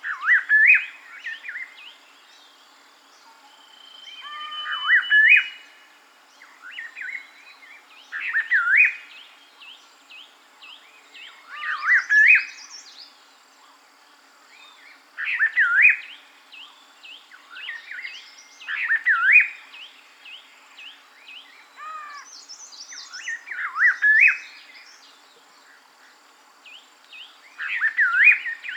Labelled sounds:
Silver-eared Laughingthrush (Trochalopteron melanostigma)
- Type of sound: song